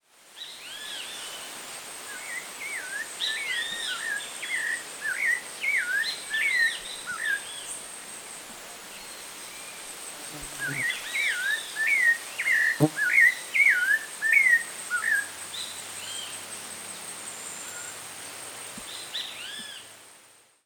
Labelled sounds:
Spectacled Thrush (Turdus nudigenis)
- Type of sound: song
- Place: Pointe Saint-François, French Guiana
- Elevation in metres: 0
- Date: 2024-03-08 18:00